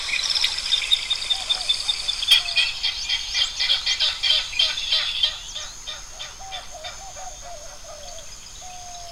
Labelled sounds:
Ridgway's Rail (Rallus obsoletus)
- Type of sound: call
- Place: Manzanillo Airport Marshes, Colima, Mexico
- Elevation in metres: 0
- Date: 2002-03-27 18:00
- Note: ID certainty 90%. (Archiv. tape 143 side A track 16 seq. B)